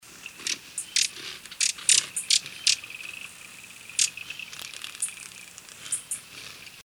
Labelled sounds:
Speckled Hummingbird (Adelomyia melanogenys)
- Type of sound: flight call
- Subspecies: maculata
- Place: Pichincha: Tandayapa ridge 3 km SSW Tandayapa, Ecuador
- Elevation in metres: 2300
- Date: 1993-10-01 7:20